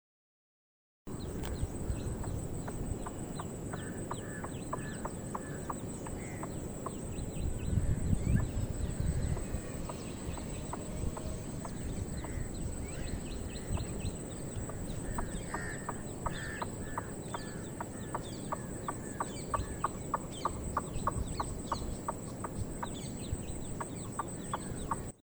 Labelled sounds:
White-breasted Waterhen (Amaurornis phoenicurus)
- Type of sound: alarm call, call
- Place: Chennai, Kanchipuram, Tamil Nadu, India
- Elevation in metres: 0
- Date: 2019-04-20 07:39
- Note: This call was heard from a hidden bird inside a Marsh reedbed surrounded by concrete road and human habitation